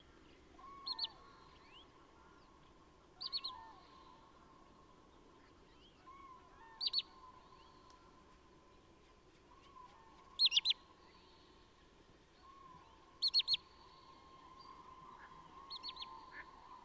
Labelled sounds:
Wood Sandpiper (Tringa glareola)
- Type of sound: flight call
- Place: Hällägern, Västerbotten, Sweden
- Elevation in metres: 0
- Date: 2012-08-02
- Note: Juvenile bird resting on baltic island